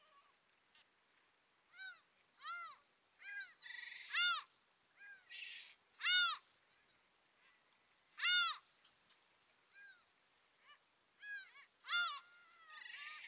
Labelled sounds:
Black-tailed Gull (Larus crassirostris)